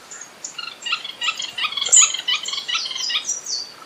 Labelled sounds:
Rufous-capped Spinetail (Synallaxis ruficapilla)
- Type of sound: call
- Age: adult
- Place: Estrada Ribeirão do Tigre, Rio dos Cedros, Santa Catarina, Brazil
- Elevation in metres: 650
- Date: 2022-05-14 7:53